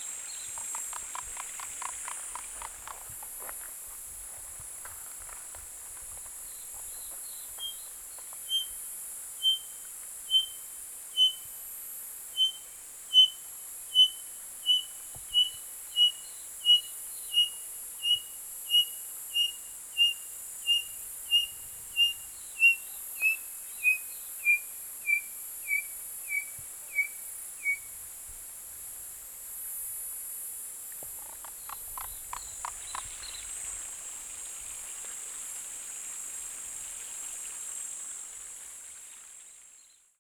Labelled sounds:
Pririt Batis (Batis pririt)
- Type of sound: song